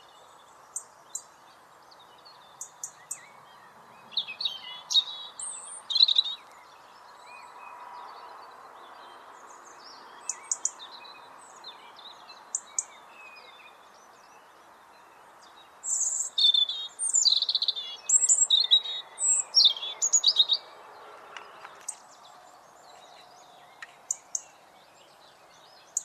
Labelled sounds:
European Robin (Erithacus rubecula)